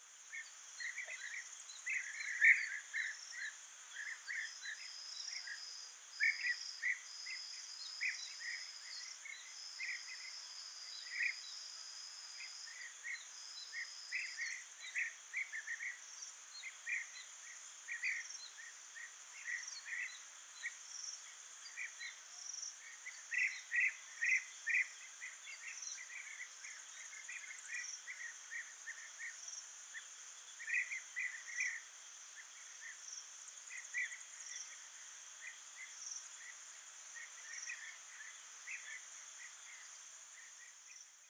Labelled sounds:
European Bee-eater (Merops apiaster)
- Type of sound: call
- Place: Jardin Botanique de Kisantu, Bas-Congo, Congo (Democratic Republic)
- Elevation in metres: 500
- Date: 2017-03-25 16:45
- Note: Several birds flying over